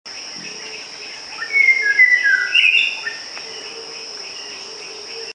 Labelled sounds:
Crossley's Ground Thrush (Geokichla crossleyi)
- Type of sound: song
- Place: Obudu Cattle Ranch Nature Reserve, Cross River., Nigeria
- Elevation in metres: 1600
- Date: 2015-04-10 09:30